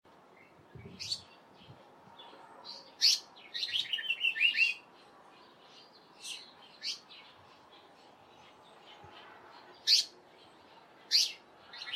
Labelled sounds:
African Paradise Flycatcher (Terpsiphone viridis)
- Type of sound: song
- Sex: female, male
- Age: adult
- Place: 12 Willeton Road (near Grahamstown), Western District, Eastern Cape, South Africa
- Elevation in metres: 600
- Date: 2021-03-11 07:00
- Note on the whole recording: Birds heard and seen calling from a large tree in a suburban garden in late summer